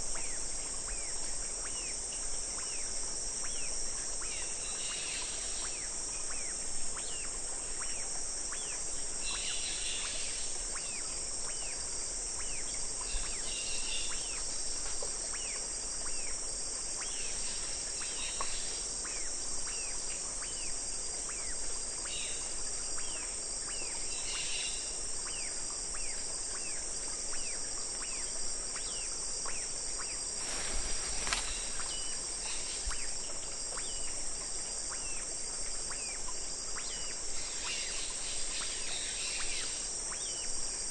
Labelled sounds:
Blue-throated Piping Guan (Pipile cumanensis)
- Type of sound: call